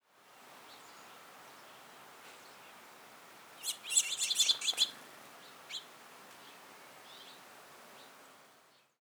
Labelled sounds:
House Finch (Haemorhous mexicanus)
- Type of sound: call
- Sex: female
- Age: adult
- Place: Dr. R. J. Allan Hogg Rotary Park (near White Rock), Metro Vancouver, British Columbia, Canada
- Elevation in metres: 90
- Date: 2023-08-14 11:30
- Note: One female House Finch was drinking out of a bird bath. A second female House Finch approached it from behind, and displaced it from the bird bath. They were both hovering in the air, facing each other, wings flapping rapidly, after which the first bird flew off and the second took its place. The action unfolded rapidly. The recorder was placed near the bird bath. Filtering (in sequence) - High Pass 200 Hz @ 12 dB - Normalization @ -10dB - High Pass 1200 Hz @ 6 dB - Fade in / fade out I have the unaltered file if needed as well